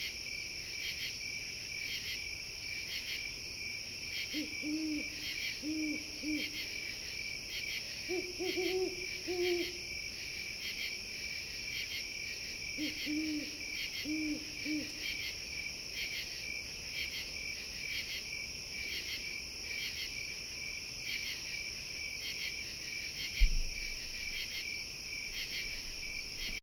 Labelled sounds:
Great Horned Owl (Bubo virginianus)
- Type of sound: call